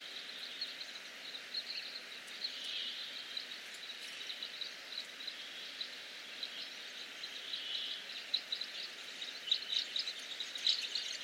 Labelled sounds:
Red Crossbill (Loxia curvirostra)
- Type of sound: call, flight call
- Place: Øvre Dividalen NP, Målselv, Troms, Norway
- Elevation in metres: 360
- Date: 2013-06-20 03:00
- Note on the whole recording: Singing in pine forest. Telinga stereo with small dish and H4n . xeno-canto user Piotr Szczypinski noted this is wrong species Red, not Parrot as originally uploaded